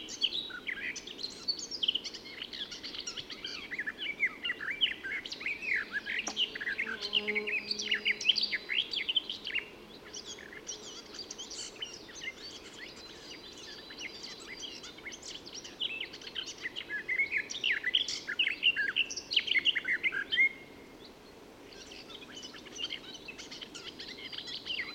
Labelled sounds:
Garden Warbler (Sylvia borin)
- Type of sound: song